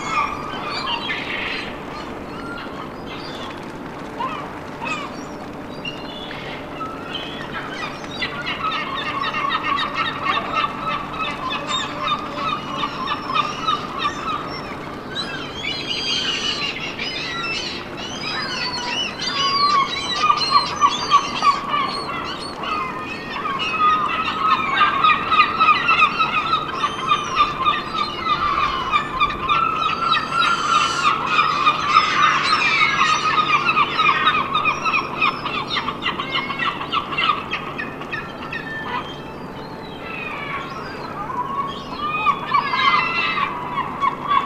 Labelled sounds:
European Herring Gull (Larus argentatus)
- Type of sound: call